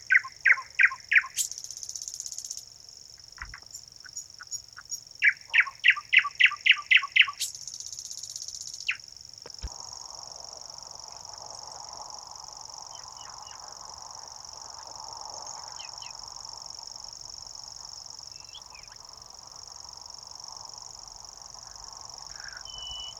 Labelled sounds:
Thrush Nightingale (Luscinia luscinia)
- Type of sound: song